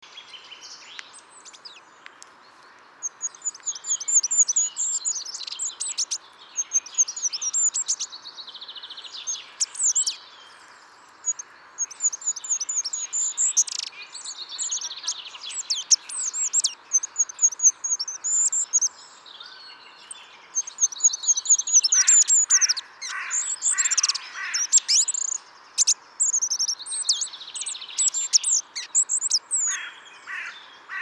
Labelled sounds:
Goldcrest (Regulus regulus)
- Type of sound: seduction songs, song
- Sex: male
- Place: Bois de Vincennes, Paris, Île-de-France, France
- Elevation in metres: 60
- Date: 2020-02-15 10:00